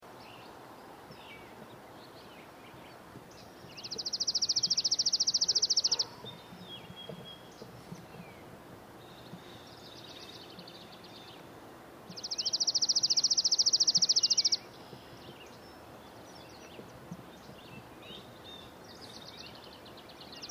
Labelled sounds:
Chipping Sparrow (Spizella passerina)
- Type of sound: song
- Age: adult
- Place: Busti (near Jamestown), Chautauqua County, New York, United States
- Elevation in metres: 480
- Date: 2021-06-06 08:00
- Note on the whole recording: Visual Identification. Background Species: House Wren, Red-bellied Woodpecker, Song Sparrow, Red-eyed Vireo, American Robin, Great-Ccrested Flycatcher